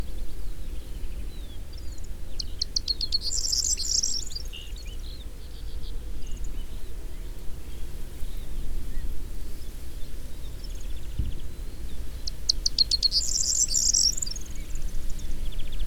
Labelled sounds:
Corn Bunting (Emberiza calandra)
- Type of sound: song
- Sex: male
- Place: Ryedale District (near Helperthorpe), North Yorkshire, England, United Kingdom
- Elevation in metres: 80
- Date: 2012-06-30
- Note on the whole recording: Corn bunting song ... not filtered ... parabolic ... v windy